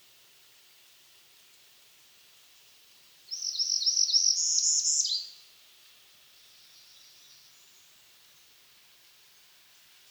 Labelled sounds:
Northern Parula (Setophaga americana)
- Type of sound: song